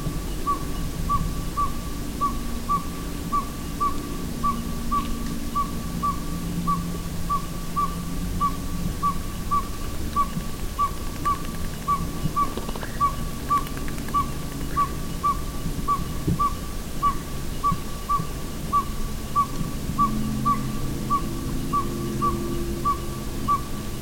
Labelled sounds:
Mountain Pygmy Owl (Glaucidium gnoma)
- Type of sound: song